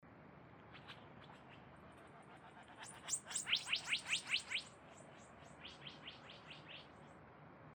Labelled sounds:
Tit-like Dacnis (Xenodacnis parina)
- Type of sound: flight call, song
- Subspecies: petersi
- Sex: male
- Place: El Cajas National Park, Azuay, Ecuador
- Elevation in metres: 3800
- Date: 2018-11-03 10:00